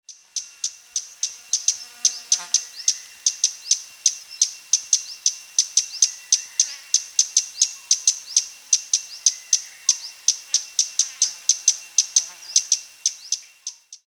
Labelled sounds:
Scarlet-backed Flowerpecker (Dicaeum cruentatum)
- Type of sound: call
- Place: Chhep, Cambodia
- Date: 2002-03-15